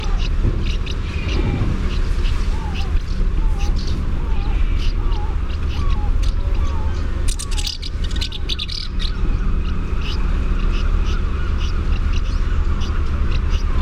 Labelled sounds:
Common House Martin (Delichon urbicum)
- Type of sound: alarm call, call, flight call
- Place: Staithes, Redcar and Cleveland, England, United Kingdom
- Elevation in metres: 10
- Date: 2003-08-03